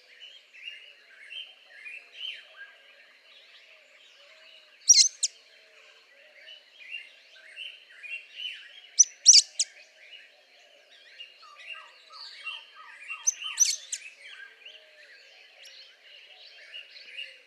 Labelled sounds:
Sulphur-bellied Flycatcher (Myiodynastes luteiventris)
- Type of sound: call